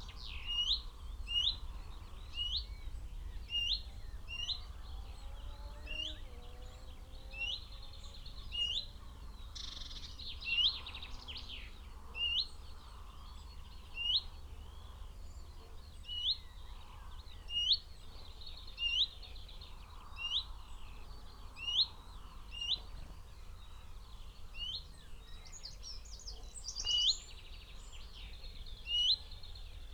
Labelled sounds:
Willow Warbler (Phylloscopus trochilus)